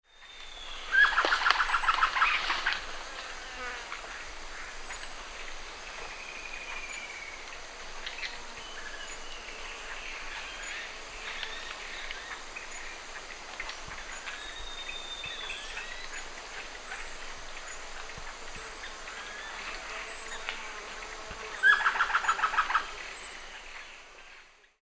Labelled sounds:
Rufous-headed Woodpecker (Celeus spectabilis)
- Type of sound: canto
- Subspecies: exsul
- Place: Reserva Florestal Humaitá, Brazil
- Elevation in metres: 180
- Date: 2018-07-19 14:55